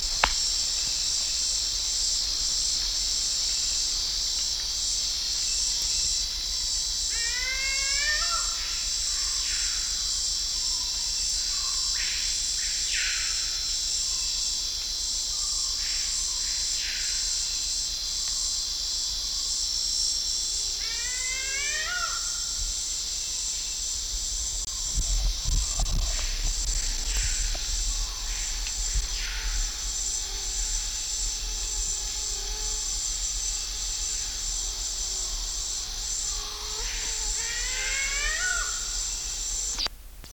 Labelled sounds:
Grey-headed Kite (Leptodon cayanensis)
- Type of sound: call